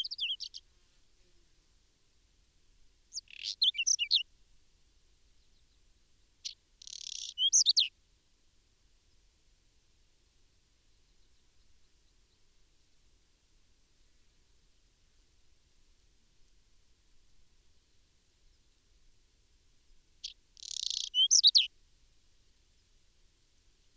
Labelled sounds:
Whinchat (Saxicola rubetra)
- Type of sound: song